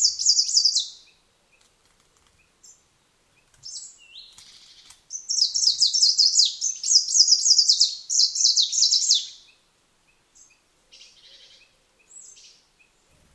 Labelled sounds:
Greenish Warbler (Phylloscopus trochiloides)
- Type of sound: song